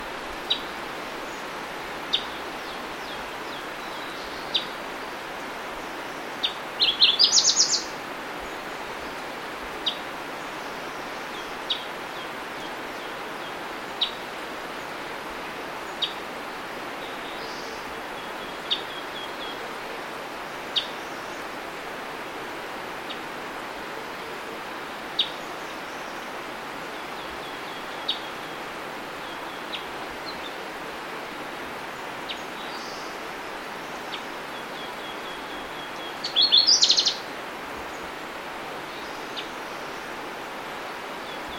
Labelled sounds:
Martens's Warbler (Phylloscopus omeiensis)
- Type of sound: call, song
- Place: Longcanggou, Yingjing, Sichuan, China
- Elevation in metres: 1800
- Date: 2015-06-09 17:00